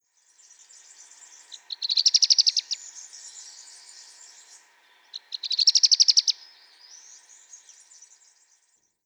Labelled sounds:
Black Redstart (Phoenicurus ochruros)
- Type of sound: song
- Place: Arrondissement de Prades (near Arboussols), Pyrénées-Orientales, Occitanie, France
- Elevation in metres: 550
- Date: 2022-03-19 07:02